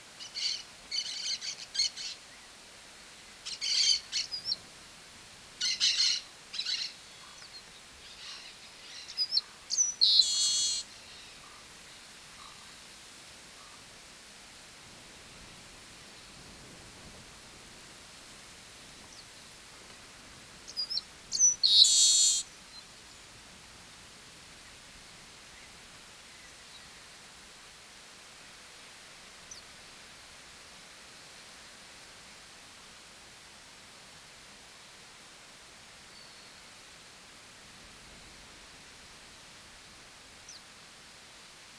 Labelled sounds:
Red-breasted Blackbird (Leistes militaris)
- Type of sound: song